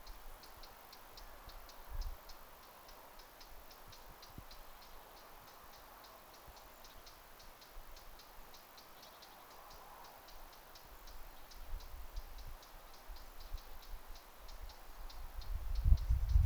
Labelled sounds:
Eurasian Blackcap (Sylvia atricapilla)
- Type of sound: call
- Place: Gmina Leśna (near Pobiedna), lubański, Dolnośląskie, Poland
- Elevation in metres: 500
- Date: 2021-09-26 08:30
- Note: Habitat: bushes on the egde of meadow and forest